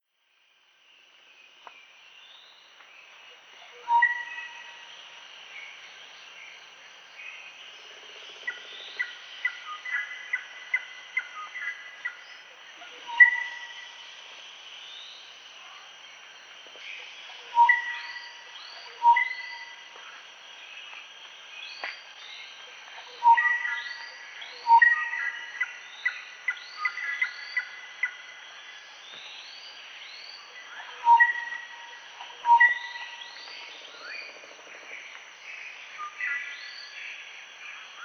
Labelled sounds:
Malayan Black Magpie (Platysmurus leucopterus)
- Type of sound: call
- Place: Taman Negara National Park, Malaysia
- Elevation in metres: 110
- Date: 1988-02-19 08:30